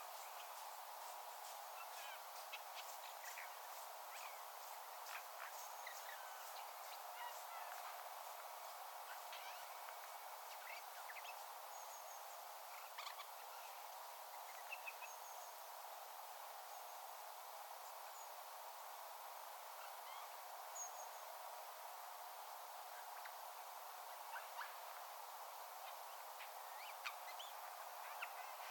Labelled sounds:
Eurasian Jay (Garrulus glandarius)